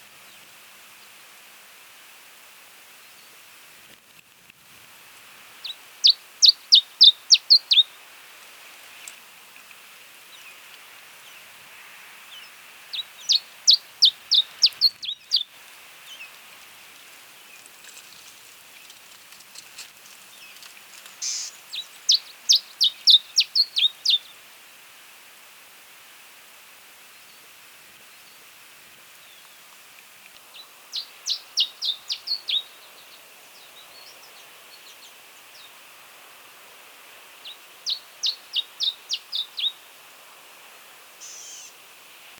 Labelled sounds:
Cape Bunting (Emberiza capensis)
- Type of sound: song